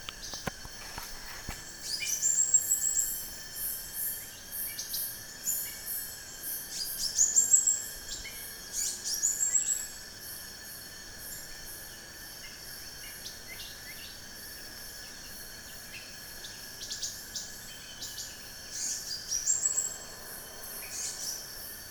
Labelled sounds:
Magnificent Sunbird (Aethopyga magnifica)
- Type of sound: call
- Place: Sibaliw Research Station Panay, Philippines
- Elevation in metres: 800
- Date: 2017-03-13 15:00